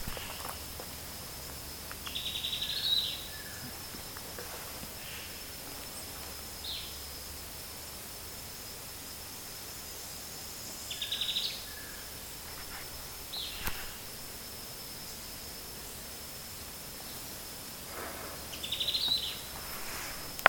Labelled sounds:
Tawny-chested Flycatcher (Aphanotriccus capitalis)
- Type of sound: masl approx song
- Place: Rancho Naturalista, Costa Rica
- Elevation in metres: 1000
- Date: 2018-03-08 11:00